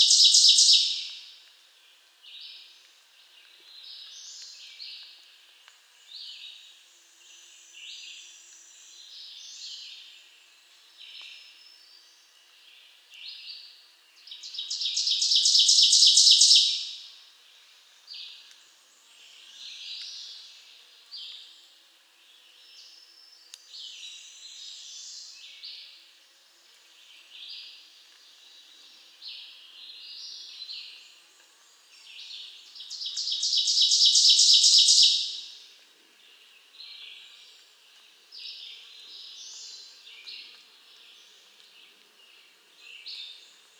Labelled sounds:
Ovenbird (Seiurus aurocapilla)
- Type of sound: song